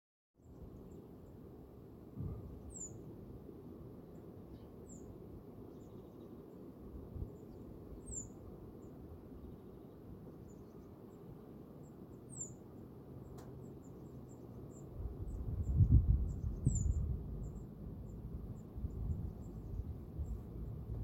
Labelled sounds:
Rock Bunting (Emberiza cia)
- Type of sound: call
- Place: San Giovanni in Fiore, Provincia di Cosenza, Calabria, Italy
- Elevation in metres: 950
- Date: 2020-04-07 17:06